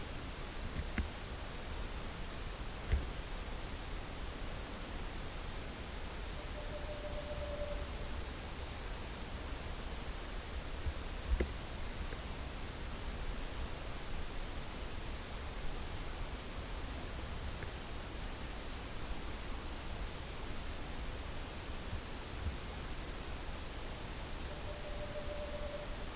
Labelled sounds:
Western Screech Owl (Megascops kennicottii)
- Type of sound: song
- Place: Little Belt Mountains, Dry Wolf Creek area, Judith Basin County, Montana, United States
- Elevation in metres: 1700
- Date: 2016-03-18 17:56